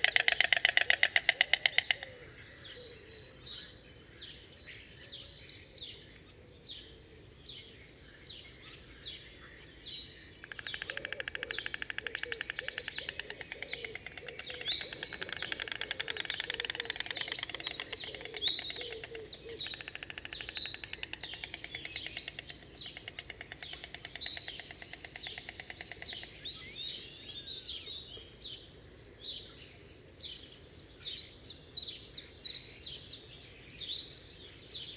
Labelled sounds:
White Stork (Ciconia ciconia)
- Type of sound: beak clicking